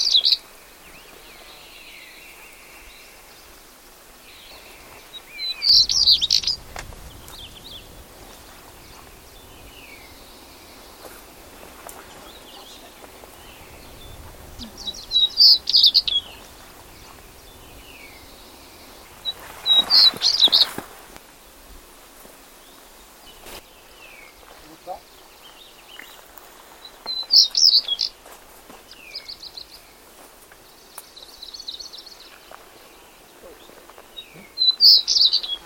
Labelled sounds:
White-bellied Redstart (Luscinia phaenicuroides)
- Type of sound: song